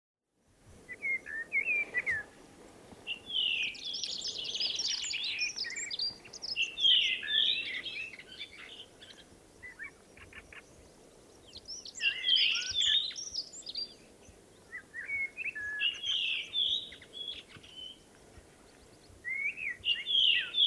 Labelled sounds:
Mistle Thrush (Turdus viscivorus)
- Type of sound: song
- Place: Helgøya, Ringsaker, Hedmark, Norway
- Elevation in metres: 280
- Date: 2017-04-30 09:00